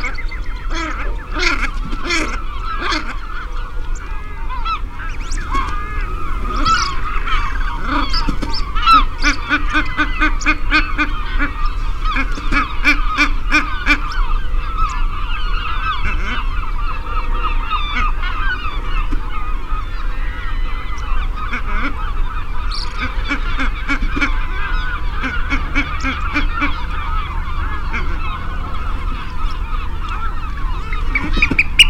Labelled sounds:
Common Shelduck (Tadorna tadorna)